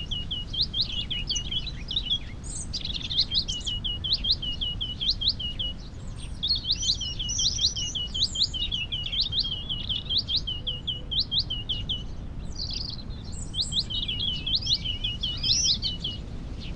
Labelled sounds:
Great Tit (Parus major)
- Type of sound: call